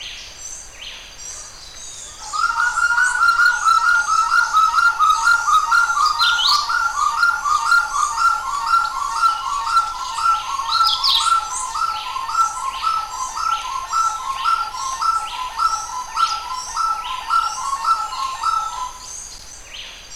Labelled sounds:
Rufous-fronted Wood Quail (Odontophorus erythrops)
- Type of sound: duet
- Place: Silanche reserve, Pichincha, Ecuador
- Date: 2006-02-25 08:00
- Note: ID certainty 100%. (Archiv. tape 194 side B track 46 seq. A)